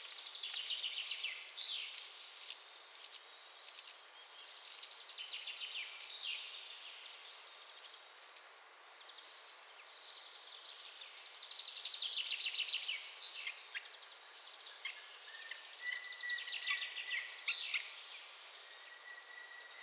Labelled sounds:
Grey-headed Woodpecker (Picus canus)
- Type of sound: song